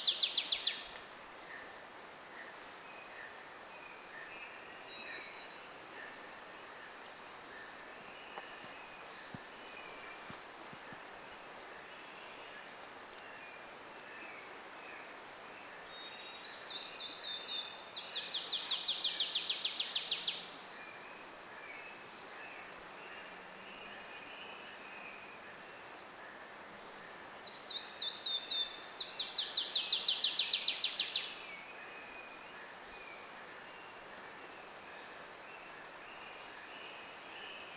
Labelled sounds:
Buff-rumped Warbler (Myiothlypis fulvicauda)
- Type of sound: song